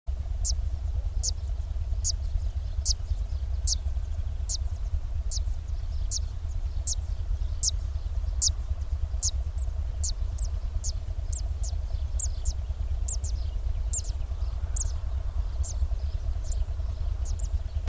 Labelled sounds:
Zitting Cisticola (Cisticola juncidis)
- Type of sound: song
- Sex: male
- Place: sidi moussa-oualidia, el jadida, marruecos, Morocco
- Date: 2017-06-19
- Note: El hábitat consiste en una zona de cultivos de regadío tradicionales donde se emplean pocos productos fitosanitarios. Hay pequeñas parecelas de cereal, tomate, calabaza, calabacín, nabos, tomates y las lindes entre terrenos son de cañas y algún arbusto de ricino